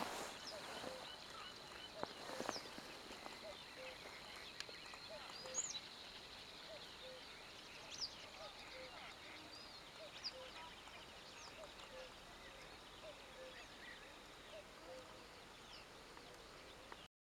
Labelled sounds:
Common Cuckoo (Cuculus canorus)
- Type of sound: song